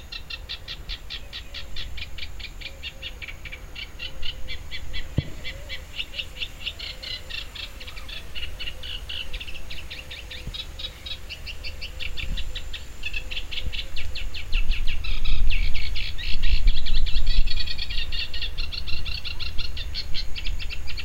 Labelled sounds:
Eurasian Reed Warbler (Acrocephalus scirpaceus)
- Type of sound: song